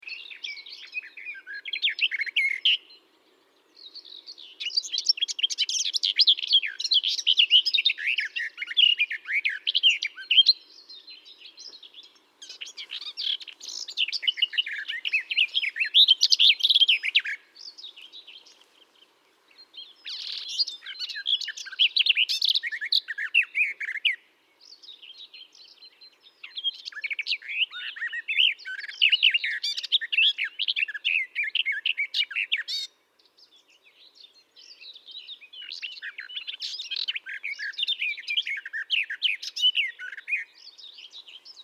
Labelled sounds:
Garden Warbler (Sylvia borin)
- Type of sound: song
- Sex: male
- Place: Petit-Noir, Jura, Bourgogne Franche-Comté, France
- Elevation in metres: 180
- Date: 2017-05-10 06:30